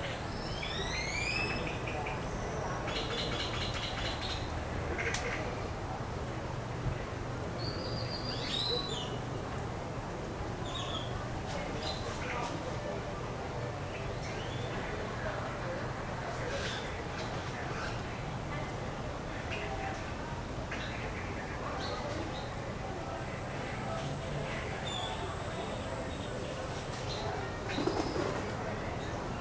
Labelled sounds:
Great-tailed Grackle (Quiscalus mexicanus)